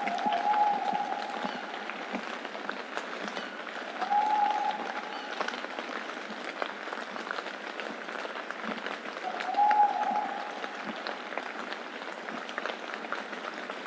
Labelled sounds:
Tawny Owl (Strix aluco)
- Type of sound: call